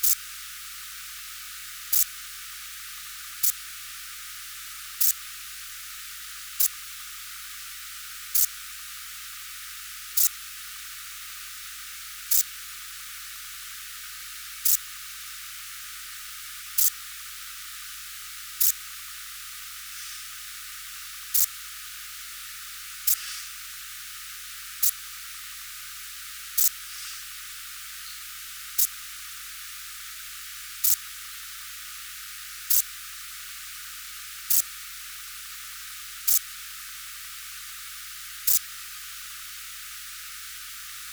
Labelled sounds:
Maquis Bush-cricket (Rhacocleis silvestrii)
- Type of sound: calling song